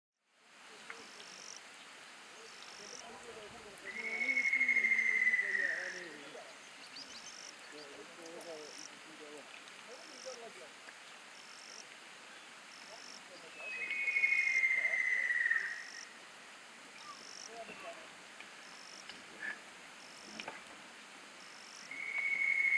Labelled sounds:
Mountain Kingfisher (Syma megarhyncha)
- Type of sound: song
- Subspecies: megarhyncha
- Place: Mananda ridge, upper Hegigio R basin, Hela Prov, Papua New Guinea
- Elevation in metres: 1915
- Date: 2013-08-20 10:10